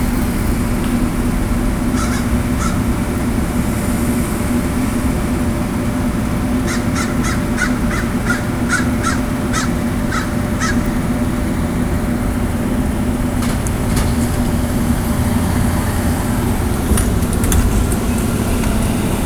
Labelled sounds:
American Crow (Corvus brachyrhynchos)
- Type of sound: alarm call, call
- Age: adult
- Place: West Point Thayer Gate (near West Point), Orange County, New York, United States
- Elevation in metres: 50
- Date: 2023-08-08 17:44
- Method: in the hand
- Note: Crow calling on a tree on the side of the Thayer hotel, then flying away over the field